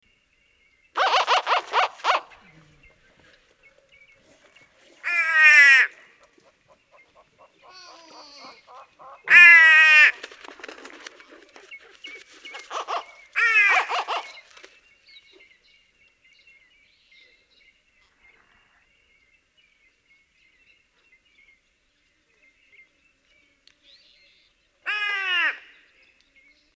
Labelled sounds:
White-bellied Go-away-bird (Crinifer leucogaster)
- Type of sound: call
- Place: Afar Plains, Ethiopia
- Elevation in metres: 950
- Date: 2014-12-22 08:00
- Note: several call types from three birds interacting high in an open riparian corridor through brushy plains